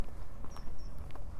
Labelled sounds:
Dunnock (Prunella modularis)
- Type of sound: call
- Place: Baix Llobregat (near Barcelona), Barcelona, Catalunya, Spain
- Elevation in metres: 160
- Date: 2021-12-04 10:30